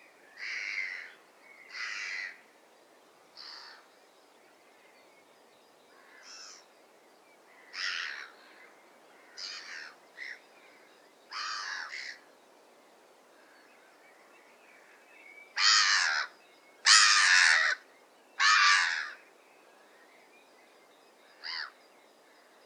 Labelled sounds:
Black-headed Gull (Chroicocephalus ridibundus)